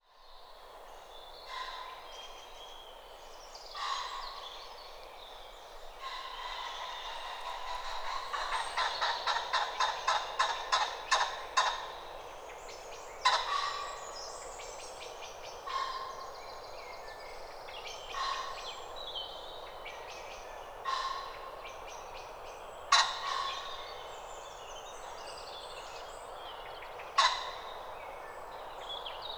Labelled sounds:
Common Pheasant (Phasianus colchicus)
- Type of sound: call
- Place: Northaw, Herts, United Kingdom
- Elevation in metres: 120
- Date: 2024-03-17 18:34
- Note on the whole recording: the rapid series of calls were at the end of a long series of slow calls, after that, silence as they went to roost